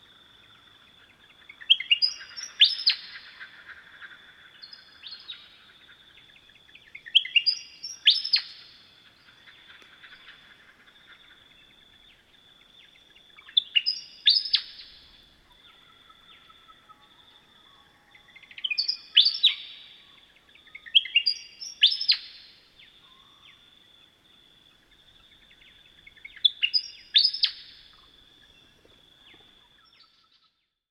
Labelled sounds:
Willie Wagtail (Rhipidura leucophrys)
- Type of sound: song